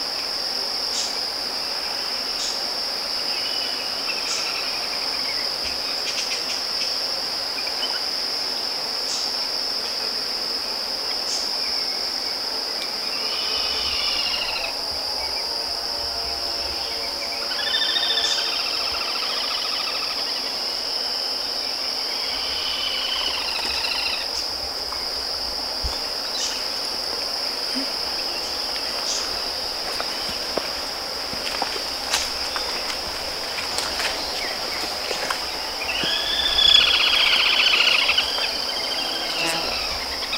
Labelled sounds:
Little Grebe (Tachybaptus ruficollis)
- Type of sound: call